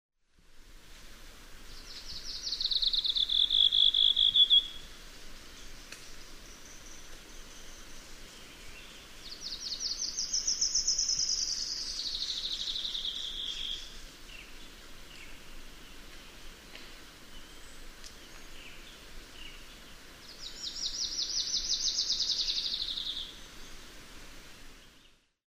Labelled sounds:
Stripe-throated Jery (Neomixis striatigula)
- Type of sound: song
- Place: Bemanevika, Mahajanga, Madagascar
- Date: 2012-10-06 07:00